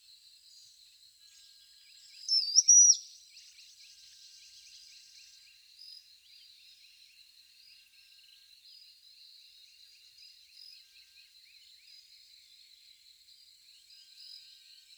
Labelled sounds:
Greenish Elaenia (Myiopagis viridicata)
- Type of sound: song